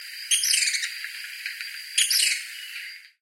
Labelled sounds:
Slaty-capped Flycatcher (Leptopogon superciliaris)
- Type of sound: call
- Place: Mindo, Pichincha, Ecuador
- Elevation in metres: 1200
- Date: 2013-03-02 10:00